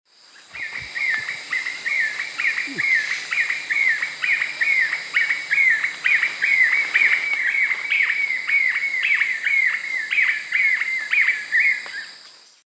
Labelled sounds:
White-fronted Nunbird (Monasa morphoeus)
- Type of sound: song
- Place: Sucumbíos: 'La Selva Jungle Lodge', n bank Río Napo, Ecuador
- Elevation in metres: 220